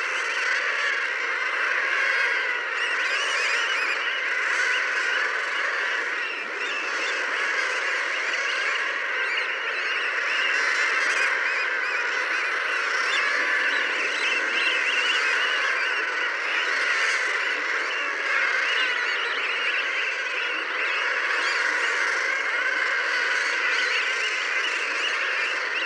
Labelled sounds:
Common Murre (Uria aalge)
- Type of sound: call